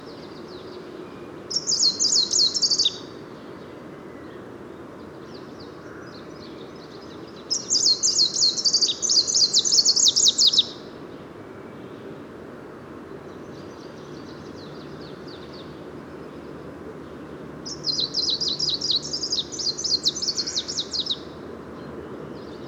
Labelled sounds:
Greenish Warbler (Phylloscopus trochiloides)
- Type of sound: song
- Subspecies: viridanus
- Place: Liepāja, Latvia
- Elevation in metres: 0
- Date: 2005-06-26 04:35